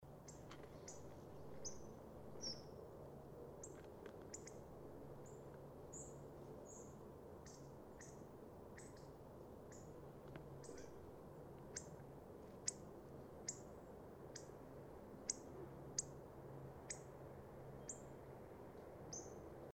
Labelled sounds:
Hawfinch (Coccothraustes coccothraustes)
- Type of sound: song
- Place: Acres Down, New Forest, Hampshire, England, United Kingdom
- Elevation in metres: 60
- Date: 2017-02-12 15:00